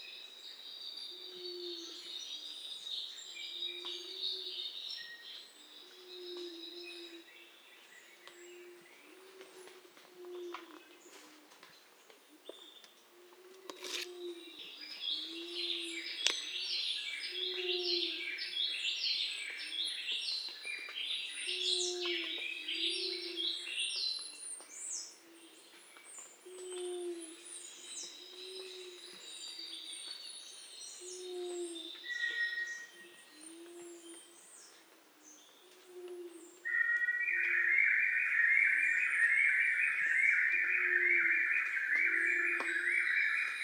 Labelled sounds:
Singing Quail (Dactylortyx thoracicus)
- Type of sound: song